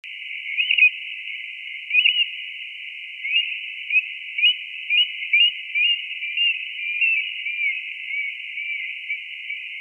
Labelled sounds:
Eurasian Stone-curlew (Burhinus oedicnemus)
- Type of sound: call
- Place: צומת בת שלמה (near Bat Shlomo), Haifa District, Israel
- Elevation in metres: 70
- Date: 2013-07-27 20:30
- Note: About half an hour into darkness. Area with many fruit plantations, but not in their season. I filtered the recording to remove loud background noise of crickets